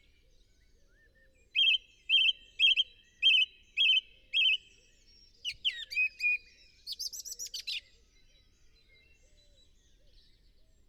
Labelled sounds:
Song Thrush (Turdus philomelos)
- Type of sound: song